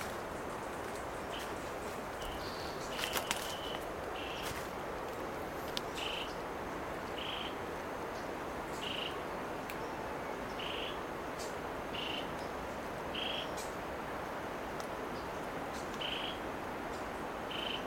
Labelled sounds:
Bronze-green Euphonia (Euphonia mesochrysa)
- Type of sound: song